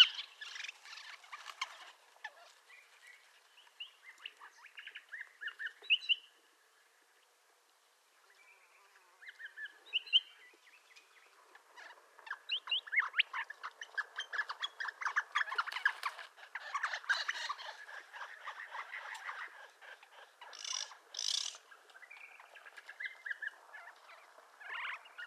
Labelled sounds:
Curve-billed Thrasher (Toxostoma curvirostre)